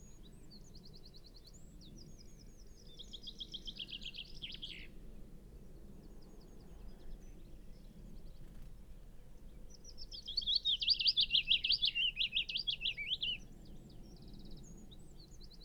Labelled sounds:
Willow Warbler (Phylloscopus trochilus)
- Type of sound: song